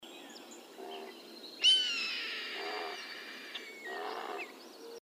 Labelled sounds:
Red-tailed Hawk (Buteo jamaicensis)
- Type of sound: call
- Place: Busti (near Jamestown), Chautauqua County, New York, United States
- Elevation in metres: 460
- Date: 2022-06-05 07:30